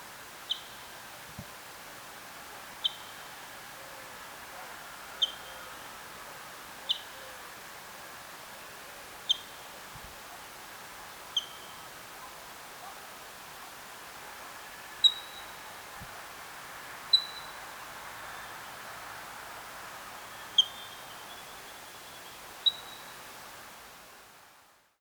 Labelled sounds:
Little Grebe (Tachybaptus ruficollis)
- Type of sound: call